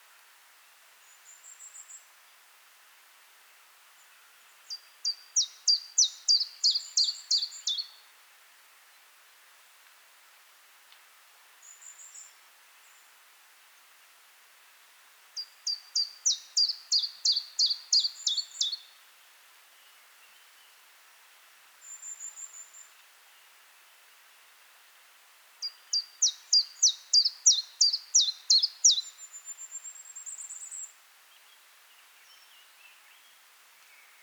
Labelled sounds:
Common Chiffchaff (Phylloscopus collybita)
- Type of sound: song